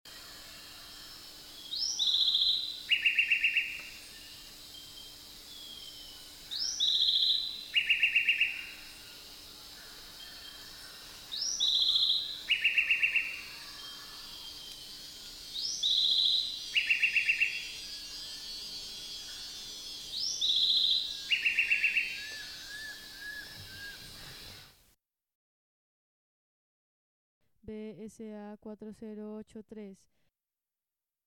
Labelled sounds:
White-breasted Wood Wren (Henicorhina leucosticta)
- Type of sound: song
- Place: PNN Chiribiquete, río Mesay Puerto abeja, Colombia
- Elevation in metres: 350
- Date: 1999-01-06